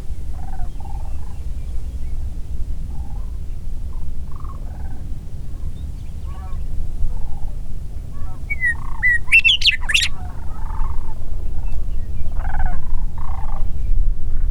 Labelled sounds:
Western Meadowlark (Sturnella neglecta)
- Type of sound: song